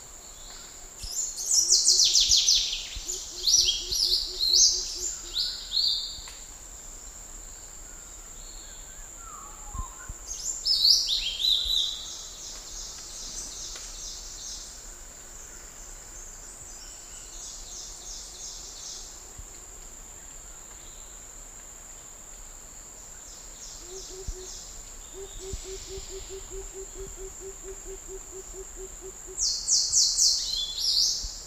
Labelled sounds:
Lemon Dove (Columba larvata)
- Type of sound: song
- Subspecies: simplex
- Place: Monte Carmo, Sao Tome
- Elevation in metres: 130
- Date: 2016-08-11 09:35
- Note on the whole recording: (headphones needed). Some interesting recordings to illustrate the variation in song-types of Lemon Doves on Sao Tomé